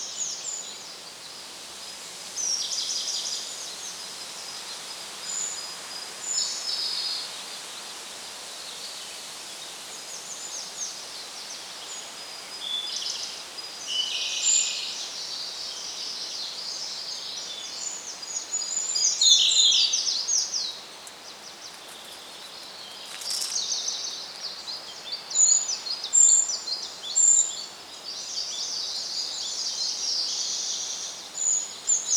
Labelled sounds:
Common Chiffchaff (Phylloscopus collybita)
- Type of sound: song